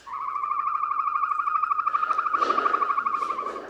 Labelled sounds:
Common Ostrich (Struthio camelus)
- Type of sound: call
- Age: juvenile
- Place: Valley Mills, Bosque County, Texas, United States
- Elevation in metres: 200
- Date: 2019-10-09